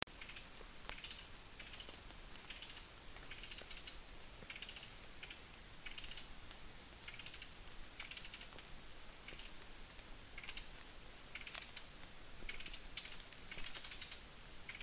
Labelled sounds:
Grey-breasted Wood Wren (Henicorhina leucophrys)
- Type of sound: call
- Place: Filo Pamplona, Serrania de los Yariguies, Galan, Santander, 06º38’N, Colombia
- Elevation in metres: 3100